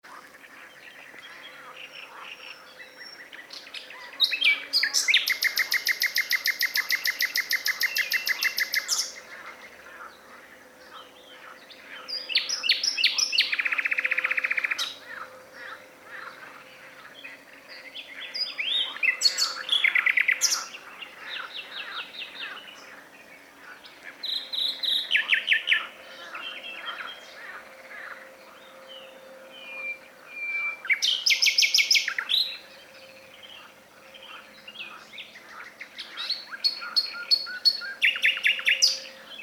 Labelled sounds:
Common Nightingale (Luscinia megarhynchos)
- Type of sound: song
- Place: Gmina Gorzyce (near Gorzyczki), wodzisławski, śląskie, Poland
- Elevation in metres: 240
- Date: 2018-05-19 02:00